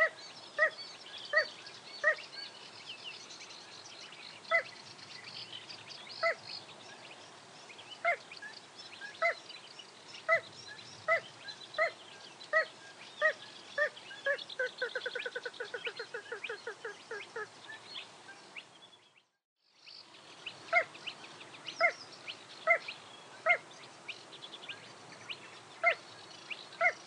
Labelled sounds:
Little Crake (Zapornia parva)
- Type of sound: song